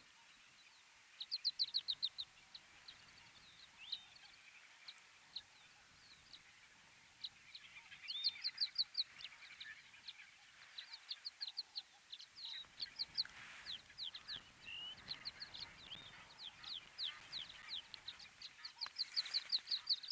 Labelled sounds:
Red-capped Lark (Calandrella cinerea)